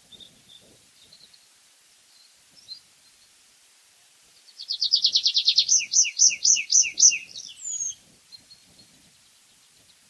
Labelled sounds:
Tree Pipit (Anthus trivialis)
- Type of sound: song